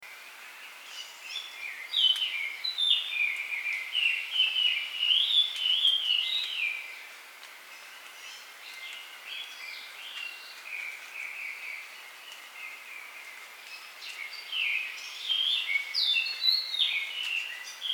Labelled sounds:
Spot-throat (Modulatrix stictigula)
- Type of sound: song
- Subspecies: stictigula
- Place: Magamba Forest, Mazumbai Forest Reserve, Tanga, Tanzania
- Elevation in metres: 1700
- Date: 2017-10-24 08:52